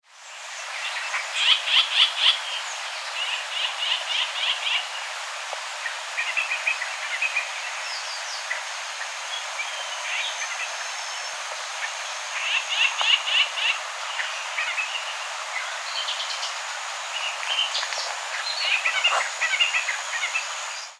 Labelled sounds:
Grey-olive Greenbul (Phyllastrephus cerviniventris)
- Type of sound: call, song
- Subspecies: cerviniventris
- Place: Del Monte Estate (south), Thika, Kenya
- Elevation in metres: 1400
- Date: 2016-11-05 11:00